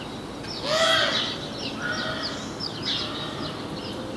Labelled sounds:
Eurasian Collared Dove (Streptopelia decaocto)
- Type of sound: flight call
- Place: Urbanização Mato Santo Espírito, Tavira, Faro, Portugal
- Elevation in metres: 30
- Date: 2021-02-27 07:22